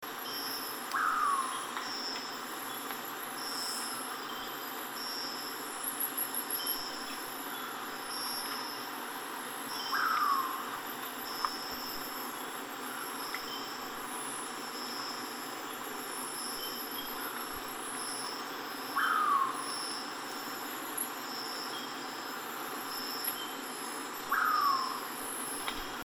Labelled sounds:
Ocellated Poorwill (Nyctiphrynus ocellatus)
- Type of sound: song
- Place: Purus River, Boca do Acre, State of Amazonas, Brazil
- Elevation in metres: 150
- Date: 2017-07-25 04:30
- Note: FCF02244 - Fonoteca Casa da Floresta